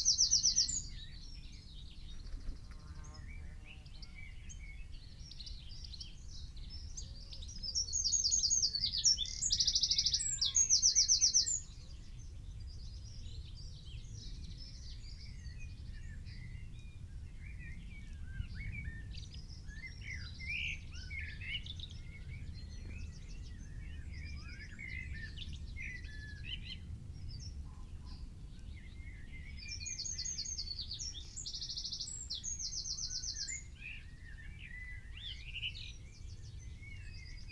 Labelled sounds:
Common Blackbird (Turdus merula)